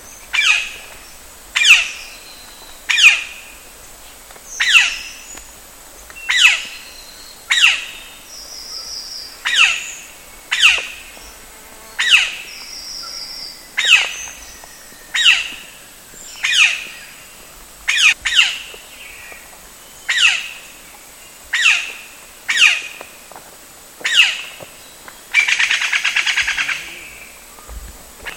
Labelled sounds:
White-bellied Woodpecker (Dryocopus javensis)
- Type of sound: call